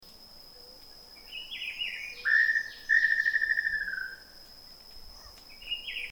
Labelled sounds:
Small-billed Tinamou (Crypturellus parvirostris)
- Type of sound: call
- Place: Água Clara, Mato Grosso do Sul, Brazil
- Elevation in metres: 320
- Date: 2013-02-04 08:00
- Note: FNJV 30057 - Casa da Floresta